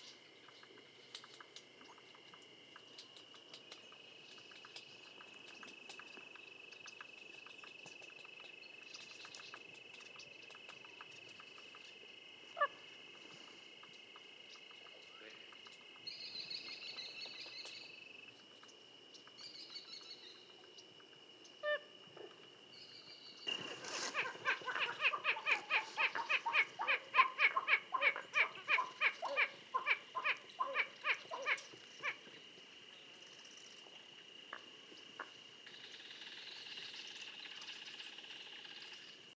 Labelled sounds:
Pied-billed Grebe (Podilymbus podiceps)